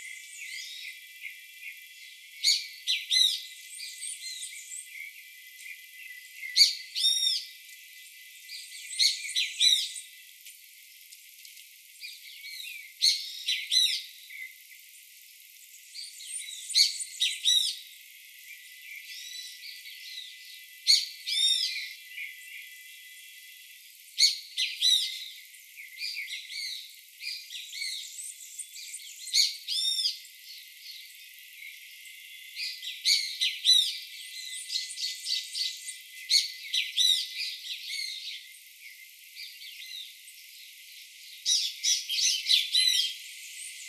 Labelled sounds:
Great Kiskadee (Pitangus sulphuratus)
- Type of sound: song